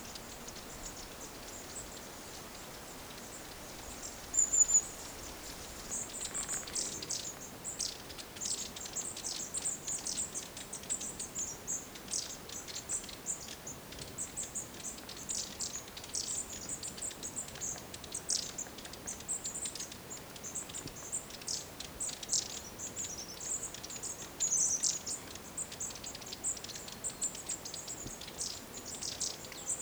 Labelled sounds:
Long-tailed Tit (Aegithalos caudatus)